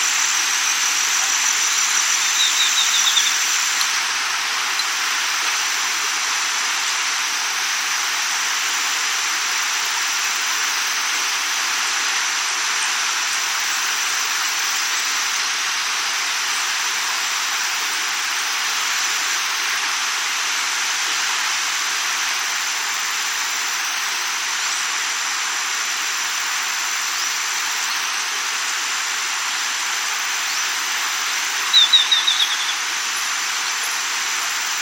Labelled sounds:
Dwarf Sparrowhawk (Accipiter nanus)
- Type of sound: song
- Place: Lore Lindu National Park, Sulawesi, Indonesia
- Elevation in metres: 1900
- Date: 2014-09-09 10:30